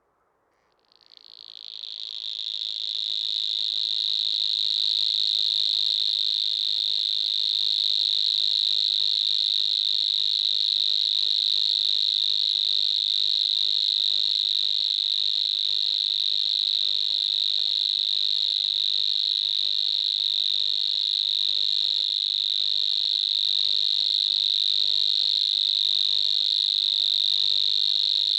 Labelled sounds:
Savi's Warbler (Locustella luscinioides)
- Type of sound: song